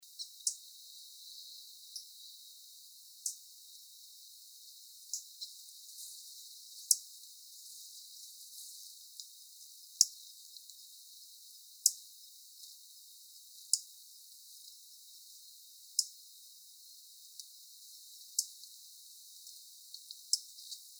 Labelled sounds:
Black Jacobin (Florisuga fusca)
- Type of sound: call
- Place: Pains- Minas Gerais State, Brazil
- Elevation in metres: 835
- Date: 2010-04-26 08:37
- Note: During foraging flight